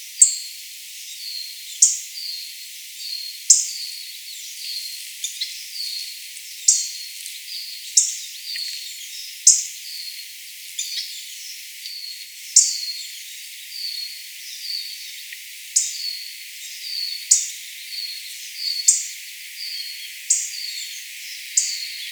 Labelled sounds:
Hawfinch (Coccothraustes coccothraustes)
- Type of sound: call